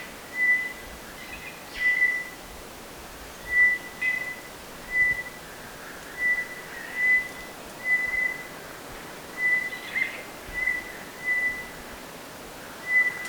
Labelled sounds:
Dark Batis (Batis crypta)
- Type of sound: call
- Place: Chita Forest, southern Udzungwa Scarp (btw Funo and Suni camps), Tanzania
- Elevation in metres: 1551
- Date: 2019-07-09 09:27